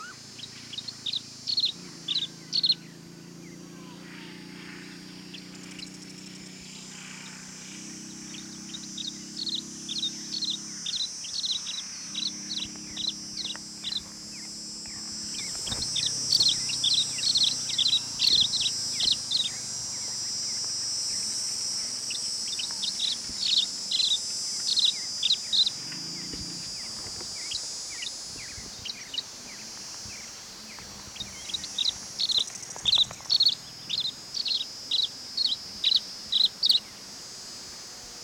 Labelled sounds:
Long-billed Crombec (Sylvietta rufescens)
- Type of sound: song
- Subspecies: ansorgei
- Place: Baia Farta (near Calohanga), Baía Farta, Benguela, Angola
- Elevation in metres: 380
- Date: 2018-05-11 10:00